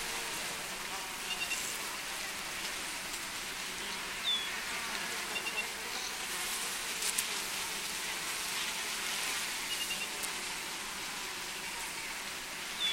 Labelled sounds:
Corsican Finch (Carduelis corsicana)
- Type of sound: call